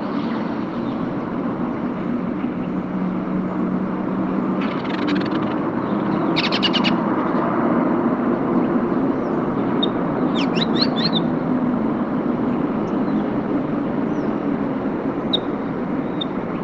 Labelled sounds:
Carib Grackle (Quiscalus lugubris)